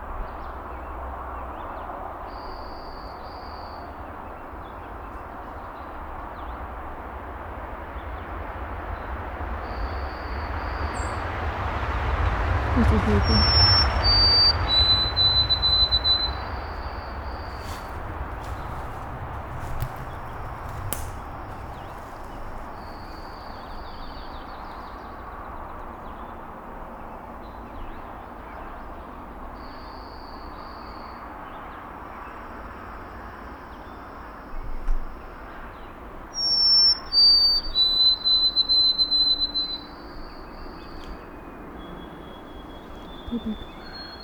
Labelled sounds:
White-throated Sparrow (Zonotrichia albicollis)
- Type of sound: song